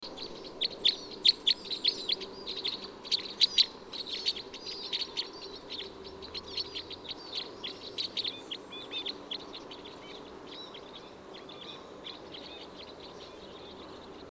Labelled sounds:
Red Crossbill (Loxia curvirostra)
- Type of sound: call
- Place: Almö, Almnäs Hjo Västergötland, Sweden
- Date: 2011-08-04 05:45
- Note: Mixed with Two-barred Crossbill